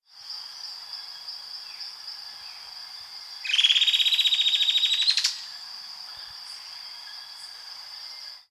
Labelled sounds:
Red-billed Scythebill (Campylorhamphus trochilirostris)
- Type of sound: song, rising song
- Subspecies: venezuelensis
- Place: Palmichal area, Carabobo 600 -, Venezuela
- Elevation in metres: 1400
- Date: 2007-07-26 19:00